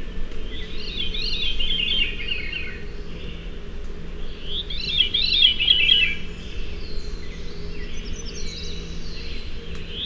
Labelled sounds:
Veery (Catharus fuscescens)
- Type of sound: song